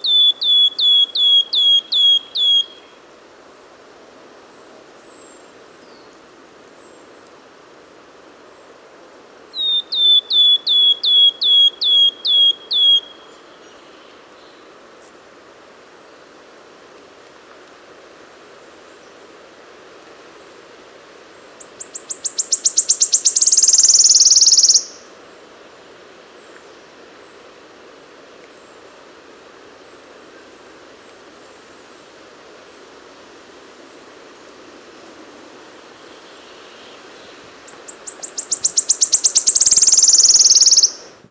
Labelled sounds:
Wood Warbler (Phylloscopus sibilatrix)
- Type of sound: song